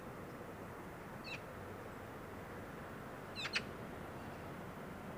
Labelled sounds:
Eurasian Magpie (Pica pica)
- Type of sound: call
- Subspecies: pica
- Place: IJsselstein, IJsselstein, Utrecht, Netherlands
- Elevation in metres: 0
- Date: 2020-05-30 06:50